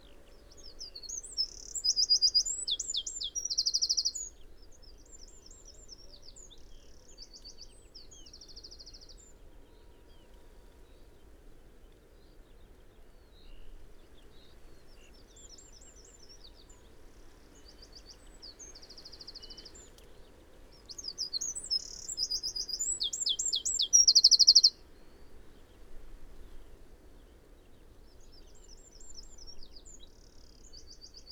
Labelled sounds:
Eurasian Wren (Troglodytes troglodytes)
- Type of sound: song